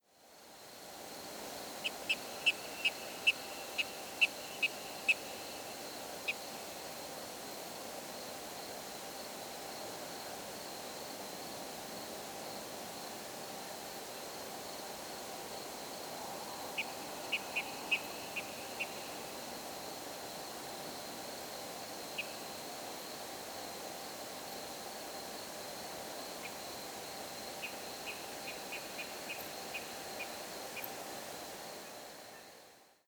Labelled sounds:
Water Rail (Rallus aquaticus)
- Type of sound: nocturnal flight call
- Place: Tarnos, Landes, Nouvelle-Aquitaine, France
- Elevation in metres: 40
- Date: 2021-05-08 00:29